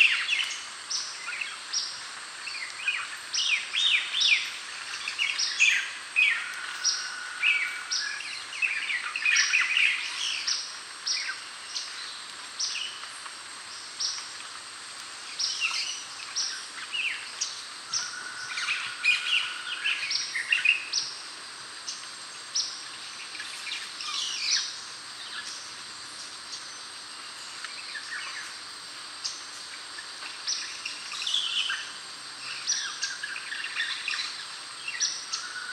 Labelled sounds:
Scarlet-rumped Cacique (Cacicus microrhynchus)
- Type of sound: call